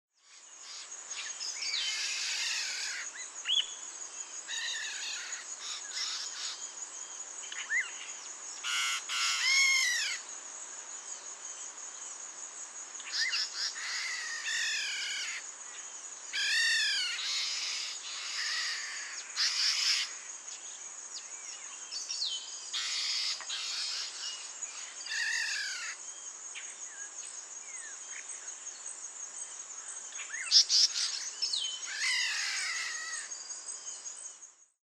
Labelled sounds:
Miombo Blue-eared Starling (Lamprotornis elisabeth)